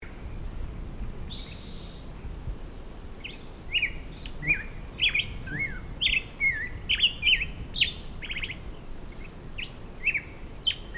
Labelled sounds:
Black-headed Grosbeak (Pheucticus melanocephalus)
- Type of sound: song
- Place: Los Padres National Forest (near Carmel Valley), Monterey, California, United States
- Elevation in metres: 1300
- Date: 2013-06-01 07:00